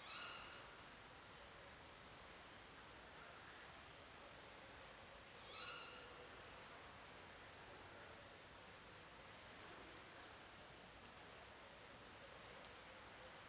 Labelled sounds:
Tawny Owl (Strix aluco)